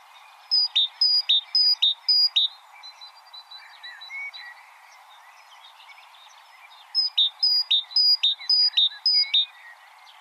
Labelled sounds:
Great Tit (Parus major)
- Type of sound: song